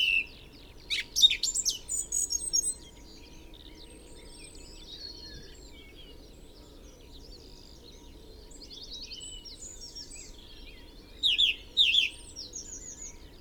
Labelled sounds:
Song Thrush (Turdus philomelos)
- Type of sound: song